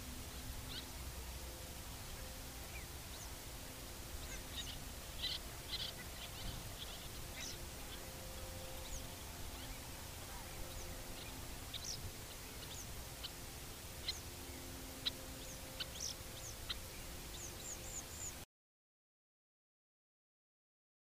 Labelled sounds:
Little Tern (Sternula albifrons)